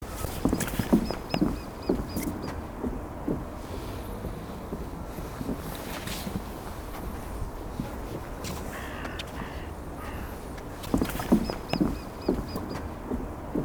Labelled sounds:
Lesser Spotted Woodpecker (Dryobates minor)
- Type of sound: call
- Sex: female
- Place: Cheboksary, gorod Cheboksary, Chuvashia, Russian Federation
- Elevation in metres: 150
- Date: 2013-11-03 11:00